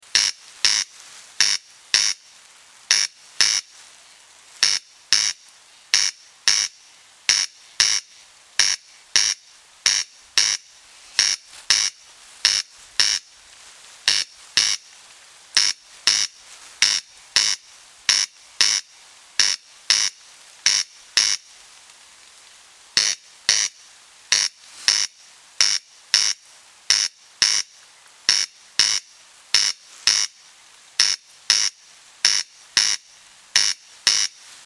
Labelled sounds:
Corn Crake (Crex crex)
- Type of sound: song
- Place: Soulaire-et-Bourg, Maine-et-Loire, France
- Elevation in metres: 20
- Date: 2022-05-28 23:00
- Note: À moins d'un mètre